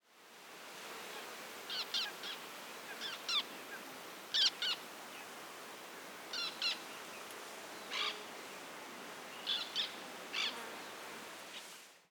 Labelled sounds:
White-winged Tern (Chlidonias leucopterus)
- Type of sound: aggressive call, alarm call, flight call
- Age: adult
- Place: Gmina Michałowo (near Maruszka), Powiat hajnowski, Podlaskie, Poland
- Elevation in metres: 140
- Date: 2021-07-20 13:50
- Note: An adult chasing female Marsh Harrier. Big water reservoir, ME 66, Tascam DR-100 MK III